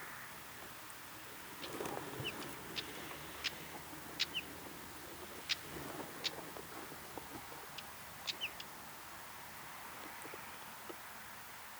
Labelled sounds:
Booted Warbler (Iduna caligata)